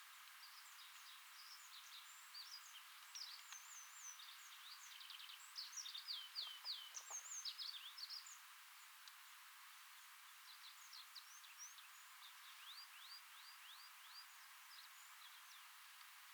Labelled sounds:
Olive-backed Pipit (Anthus hodgsoni)
- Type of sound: song
- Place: Baikal Ringing Station, Tankhoy, Irkutsk, Russian Federation
- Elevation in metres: 440
- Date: 2018-05-30 07:07